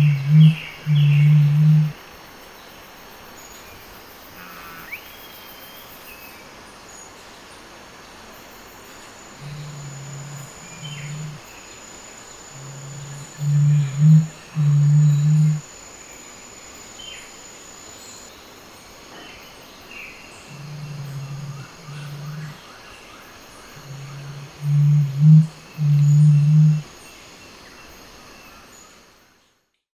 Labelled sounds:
Bare-faced Curassow (Crax fasciolata)
- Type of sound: song